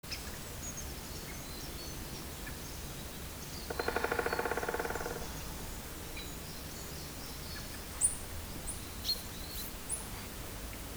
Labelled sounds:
Black Woodpecker (Dryocopus martius)
- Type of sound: drumming
- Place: Abchasia, Pizunda, Georgia
- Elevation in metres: 80
- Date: 2014-08-21 07:30